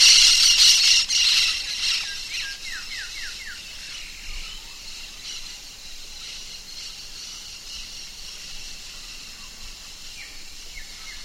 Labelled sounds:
Tui Parakeet (Brotogeris sanctithomae)
- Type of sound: flight call